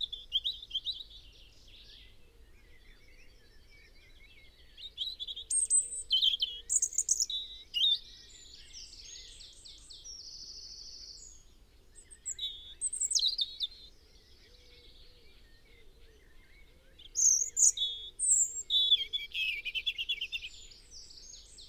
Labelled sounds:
European Robin (Erithacus rubecula)
- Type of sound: song